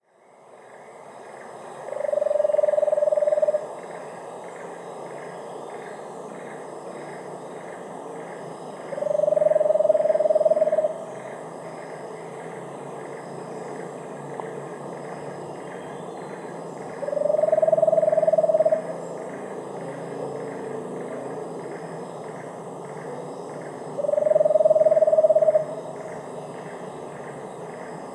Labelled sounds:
Golden-whiskered Barbet (Psilopogon chrysopogon)
- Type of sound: song, trill
- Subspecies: chrysopsis
- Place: Borneo Highlands Resort, Sarawak, Malaysia
- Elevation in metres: 950
- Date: 2018-06-27 15:40